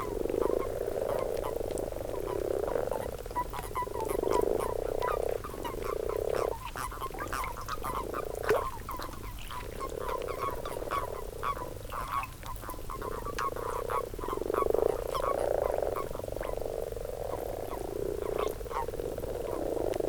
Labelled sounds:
Common Frog (Rana temporaria)
- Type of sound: advertisement call